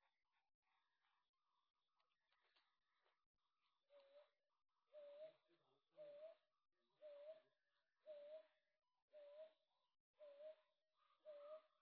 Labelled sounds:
Brown Hawk-Owl (Ninox scutulata)
- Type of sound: call